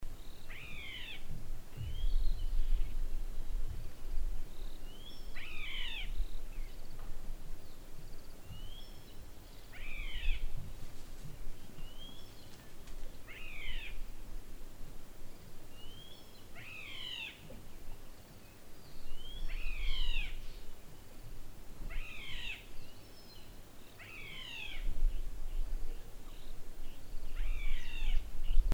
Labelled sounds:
Black-headed Oriole (Oriolus larvatus)
- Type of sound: call
- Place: Mpala Safari Lodge, South Africa
- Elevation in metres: 360
- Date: 2018-11-12 07:30